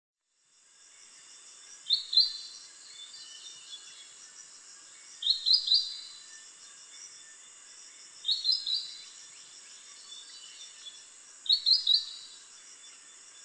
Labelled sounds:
Scaly-breasted Bulbul (Ixodia squamata)
- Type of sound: song
- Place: Deremakot forest reserve, Sabah, Borneo, Malaysia
- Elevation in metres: 200
- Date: 2017-02-07 09:30